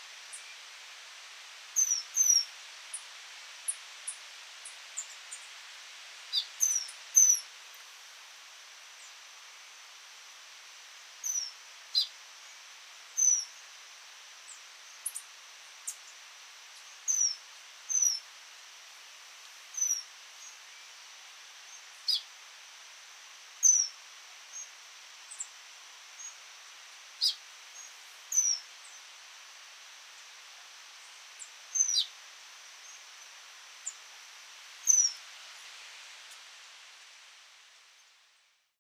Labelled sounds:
Scrub Tanager (Stilpnia vitriolina)